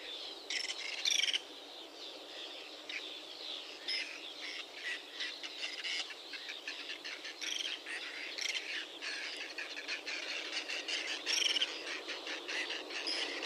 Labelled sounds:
Whiskered Tern (Chlidonias hybrida)